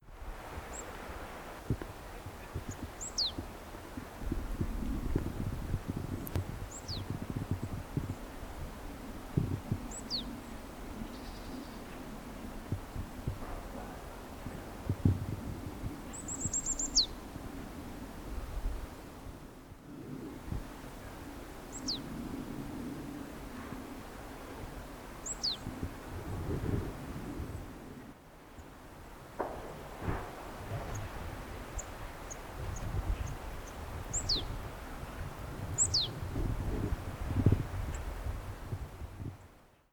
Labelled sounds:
Marsh Tit (Poecile palustris)
- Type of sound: call
- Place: Elspeet, Netherlands
- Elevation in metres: 2
- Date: 2010-12-24